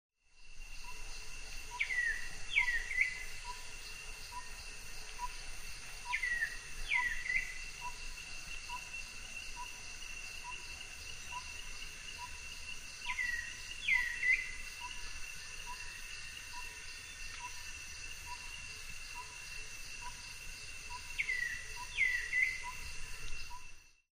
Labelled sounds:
African Emerald Cuckoo (Chrysococcyx cupreus)
- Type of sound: song
- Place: Atewa Range, Sagyimase, Ghana
- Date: 2022-03-11 16:30